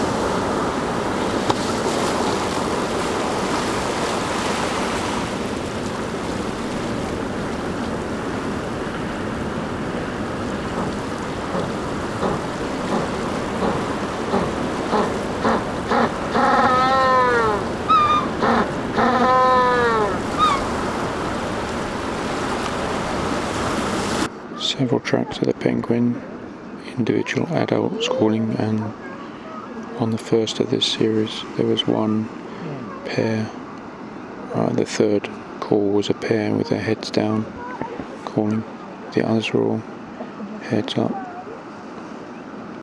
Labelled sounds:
African Penguin (Spheniscus demersus)
- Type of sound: song